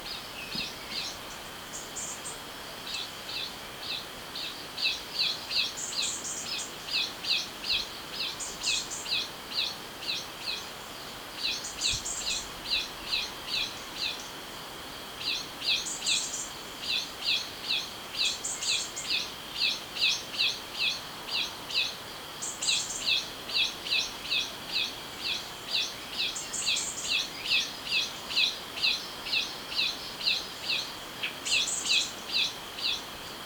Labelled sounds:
Common Blackbird (Turdus merula)
- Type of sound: alarm call, call, flight call
- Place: Vila Nova de Cacela (near Tavira), Vila Real de Santo António, Faro, Portugal
- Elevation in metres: 0
- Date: 2019-03-11 18:55